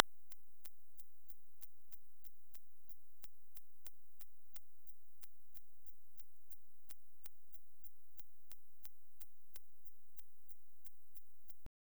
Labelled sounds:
Raymond's Bush-cricket (Yersinella raymondii)